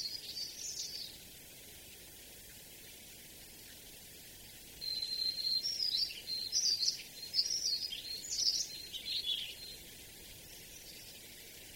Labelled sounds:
Himalayan Shortwing (Brachypteryx cruralis)
- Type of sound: song